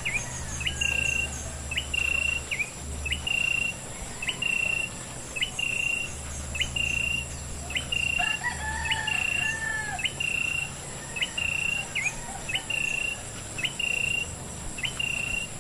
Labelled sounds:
Grey-backed Tailorbird (Orthotomus derbianus)
- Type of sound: song